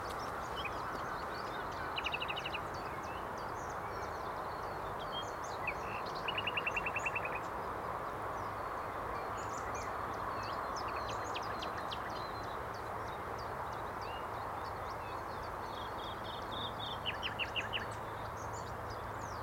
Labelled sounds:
Common Nightingale (Luscinia megarhynchos)
- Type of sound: song
- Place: Arrondissement de Saintes (near Saintes), Charente-Maritime, Nouvelle-Aquitaine, France
- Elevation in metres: 0
- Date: 2022-04-09 08:30